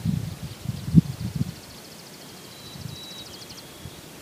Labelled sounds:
Chipping Sparrow (Spizella passerina)
- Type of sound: song
- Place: Washington (near Ellensburg), Kittitas County, Washington, United States
- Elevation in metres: 1500
- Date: 2017-06-19 14:40
- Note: This recording intended to capture Red Crossbill flight calls. The calls appear faintly in the spectrogram prior to 0:01. The dominant species recorded instead was Chipping Sparrow with a fairly loud Mountain Chickadee towards the end of the recording. This recording was made with the "Voice Memos" app on an iPhone 6